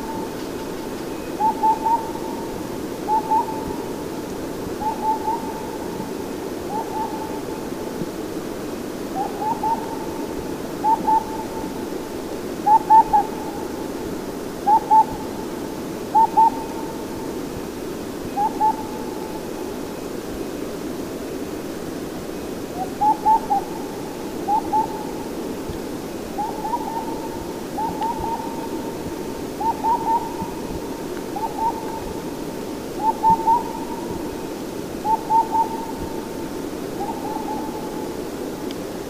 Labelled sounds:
Boreal Owl (Aegolius funereus)
- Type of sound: song